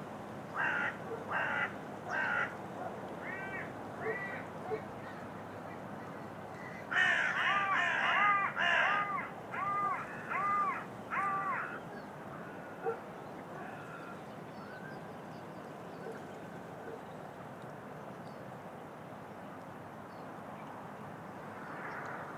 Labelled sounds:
Hooded Crow (Corvus cornix)
- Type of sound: call